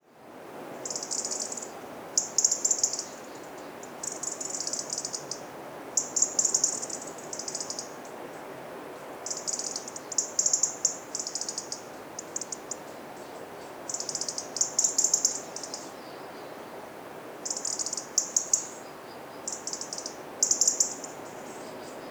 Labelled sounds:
European Robin (Erithacus rubecula)
- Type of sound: call
- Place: Vila Nova de Cacela (near Tavira), Vila Real de Santo António, Faro, Portugal
- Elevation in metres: 0
- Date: 2019-10-25 19:00